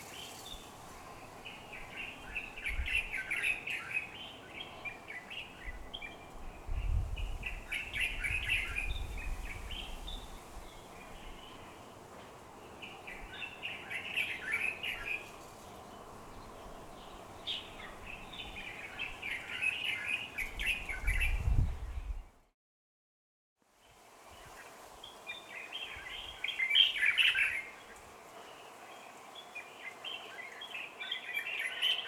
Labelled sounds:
Light-vented Bulbul (Pycnonotus sinensis)
- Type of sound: song